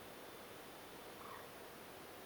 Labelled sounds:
Common Moorhen (Gallinula chloropus)
- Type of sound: call, flight call
- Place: Wijk bij Duurstede, Utrecht, Netherlands
- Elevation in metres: 4
- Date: 2019-04-06 01:58
- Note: Nocturnal recording, likely a local bird. Recorded from backyard. Olympus LS12